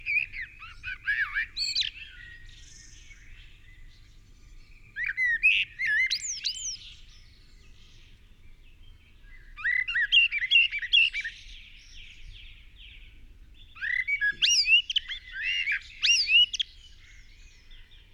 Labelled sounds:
Common Blackbird (Turdus merula)
- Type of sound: song
- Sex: male
- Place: Ryedale District (near Helperthorpe), North Yorkshire, England, United Kingdom
- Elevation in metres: 80
- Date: 2009-04-01